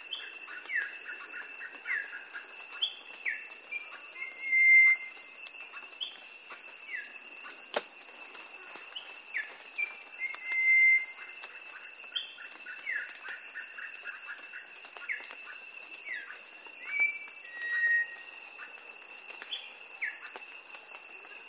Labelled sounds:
Brown Illadopsis (Illadopsis fulvescens)
- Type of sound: song